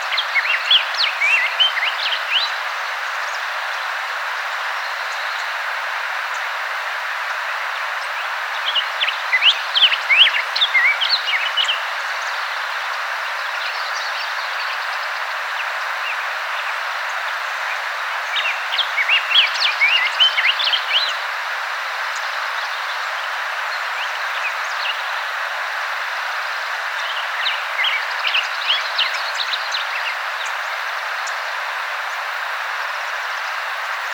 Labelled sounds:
Black-headed Grosbeak (Pheucticus melanocephalus)
- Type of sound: song